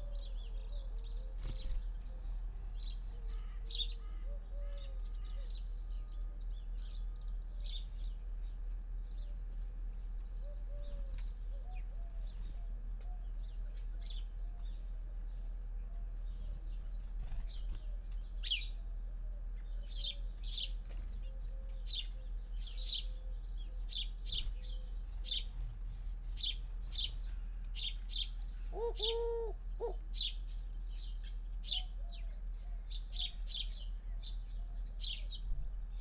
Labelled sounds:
Eurasian Collared Dove (Streptopelia decaocto)